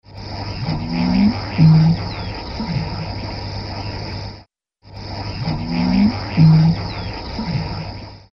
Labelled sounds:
Pinnated Bittern (Botaurus pinnatus)
- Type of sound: call
- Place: 25 de Mayo, Buenos Aires, Argentina
- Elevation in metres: 25
- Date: 1984-12-30